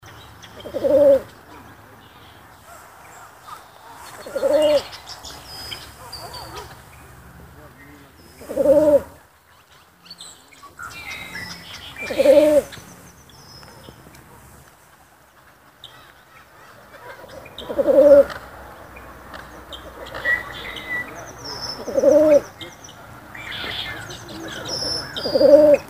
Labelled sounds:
Least Bittern (Ixobrychus exilis)
- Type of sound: call
- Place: Laguna Niguel, Orange County, California, United States
- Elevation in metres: 50
- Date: 2016-04-10 19:00
- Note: Toward the end of the sound file if you listen carefully, a second Least Bittern can be heard responding to this one's call. I was about 4 to 5 feet away from the Least Bittern that is calling in this sound byte. It was tucked away in the bulrushes. I did see it fly out eventually toward the walk bridge and then return